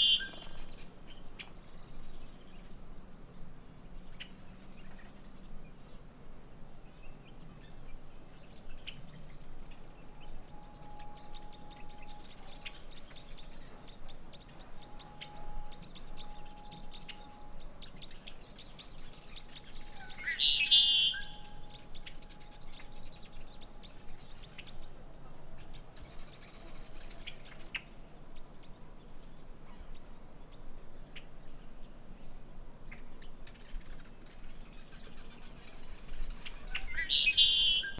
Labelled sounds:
Red-winged Blackbird (Agelaius phoeniceus)